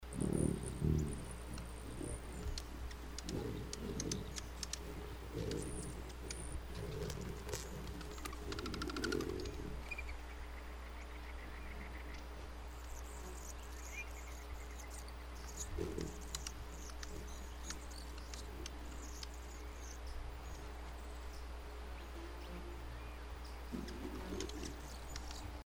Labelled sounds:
Violet-crowned Hummingbird (Leucolia violiceps)
- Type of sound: call
- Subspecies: ellioti
- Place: Portal, Arizona, United States
- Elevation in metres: 1400
- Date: 2010-09-03 07:12